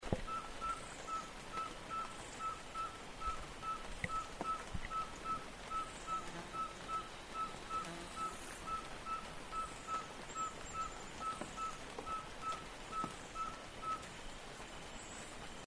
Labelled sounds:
Cloud-forest Pygmy Owl (Glaucidium nubicola)
- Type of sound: song
- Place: Galapagos Road, El Cairo / San Jose del Palmar, Valle del Cauca / Choco, W Andes, Colombia
- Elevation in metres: 1900
- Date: 2011-07-18 17:00